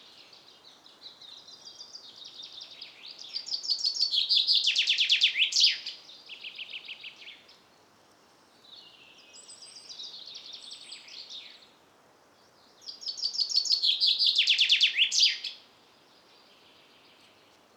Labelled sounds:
Common Chaffinch (Fringilla coelebs)